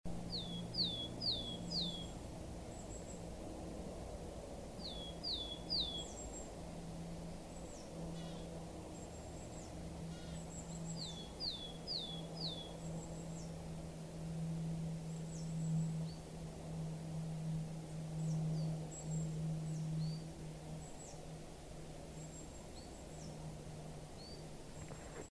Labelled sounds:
Willow Tit (Poecile montanus)
- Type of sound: song
- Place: Evenstad, Stor-Elvdal, Hedmark, Norway
- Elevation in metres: 360
- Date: 2016-04-01 17:00